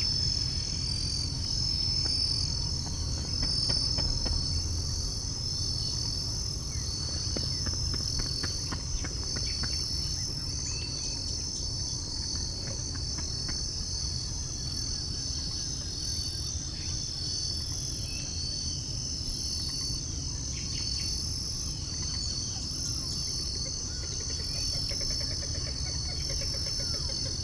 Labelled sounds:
Spotted Rail (Pardirallus maculatus)
- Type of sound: call